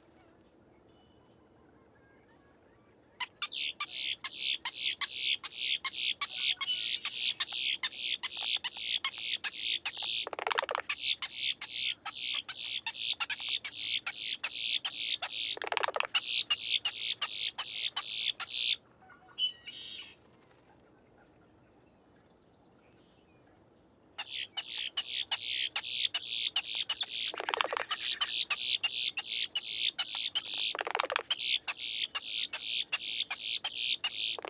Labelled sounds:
Boat-tailed Grackle (Quiscalus major)